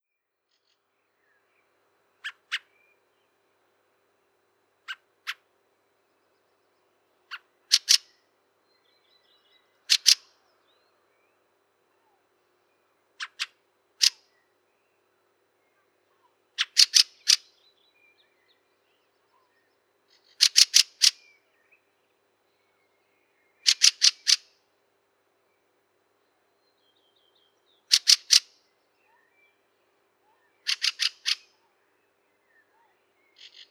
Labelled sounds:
Fieldfare (Turdus pilaris)
- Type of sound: call
- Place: Tartu, Tartu City, Tartu maakond, Estonia
- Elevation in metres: 70
- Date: 2021-06-11 04:00
- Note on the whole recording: Chuckles, hpf